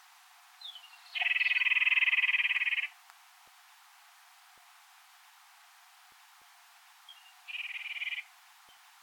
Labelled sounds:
Ashy Tit (Melaniparus cinerascens)
- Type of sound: call
- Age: adult
- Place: City of Matlosana, Southern DC, North West, South Africa
- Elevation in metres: 1400
- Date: 2020-08-01 08:30
- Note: Birds calling from thorn trees alongside high koppie. High call in background also Ashy Tit I think?